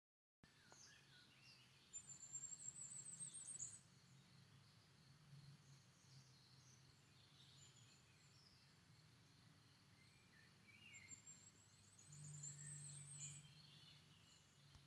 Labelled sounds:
Common Firecrest (Regulus ignicapilla)
- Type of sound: song
- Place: Ortignano Raggiolo (near Monte Borgnoli), Provincia di Arezzo, Toscana, Italy
- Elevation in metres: 700
- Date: 2020-05-30 16:00